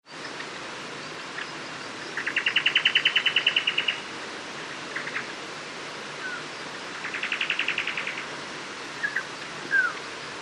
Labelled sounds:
Grey-eared Honeyeater (Lichmera incana)
- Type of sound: song
- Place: Parc Provincial de La Riviere bleue, New Caledonia, France
- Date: 2009-07-01